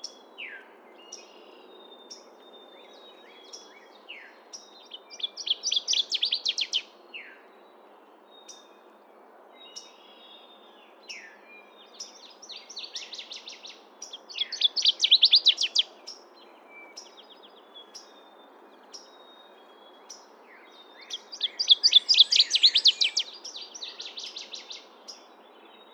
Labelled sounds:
Northern Waterthrush (Parkesia noveboracensis)